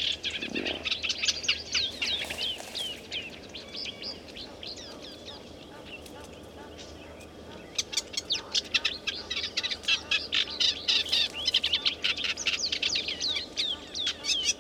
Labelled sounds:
African Reed Warbler (Acrocephalus baeticatus)
- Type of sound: song